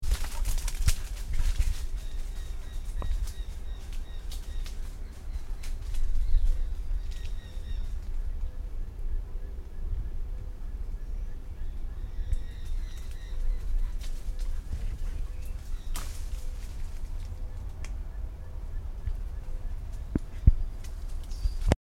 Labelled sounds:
Golden-capped Parakeet (Aratinga auricapillus)
- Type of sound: call
- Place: Israelândia, Israelândia, Goiás, Brazil
- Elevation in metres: 420
- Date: 2017-04-27 07:40
- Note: In dry forest atop Pesque-Pague Pirarucu with Erika C. Valadão and Márcia Pâmela Carvalho